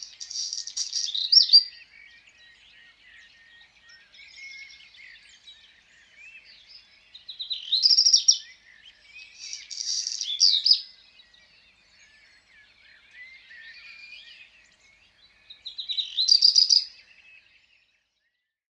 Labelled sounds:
Black Redstart (Phoenicurus ochruros)
- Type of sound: song